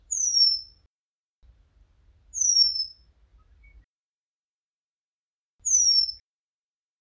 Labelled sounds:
Eurasian Penduline Tit (Remiz pendulinus)
- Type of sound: call
- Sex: male
- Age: adult
- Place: Winden am See (near Neusiedl am See), Eisenstadt-Umgebung, Burgenland, Austria
- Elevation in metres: 120
- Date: 2021-06-06 09:30